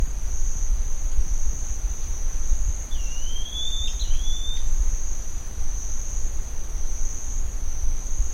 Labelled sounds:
Fuscous Flycatcher (Cnemotriccus fuscatus)
- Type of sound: call
- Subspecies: duidae
- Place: Saracá-Taquera National Forest, Porto Trombetas, PA, Brazil
- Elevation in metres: 70
- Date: 2014-05-08 08:00
- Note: white-sand campina